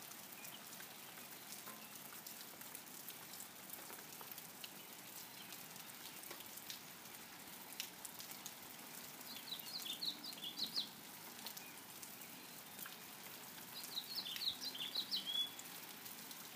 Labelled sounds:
House Finch (Haemorhous mexicanus)
- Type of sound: call, song
- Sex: male
- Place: Mahtomedi, Washington County, Minnesota, United States
- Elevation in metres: 300
- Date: 2019-04-17 18:00
- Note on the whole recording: Adult male House Finch singing in mild rain from the top of a Bur Oak tree. Distance from microphone about 60 feet. One "schyep" call note also given